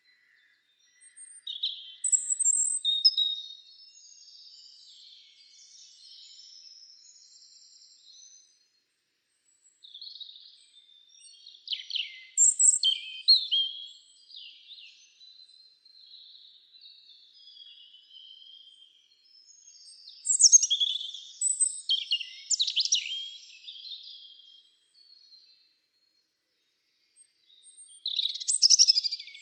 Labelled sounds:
European Robin (Erithacus rubecula)
- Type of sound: song